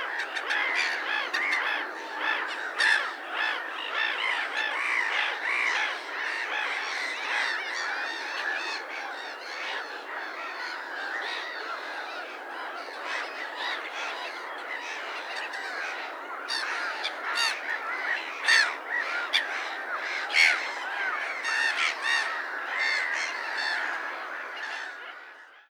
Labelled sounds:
Black-headed Gull (Chroicocephalus ridibundus)